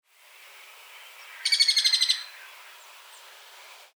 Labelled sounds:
Woodland Kingfisher (Halcyon senegalensis)
- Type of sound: call
- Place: East part of Queen Elizabeth National Park, Uganda
- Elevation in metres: 950
- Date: 2015-03-04 08:07
- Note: Calling repeatedly from a high perch. Habitat: accacia savanna